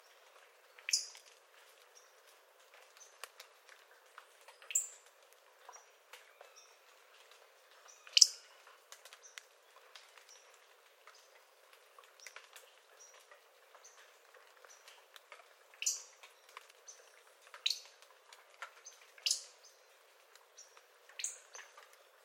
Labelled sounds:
Lesser Melampitta (Melampitta lugubris)
- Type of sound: call
- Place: Near Yabogema, Ibele trail, Papua, Indonesia
- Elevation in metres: 2700
- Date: 2017-10-04 07:30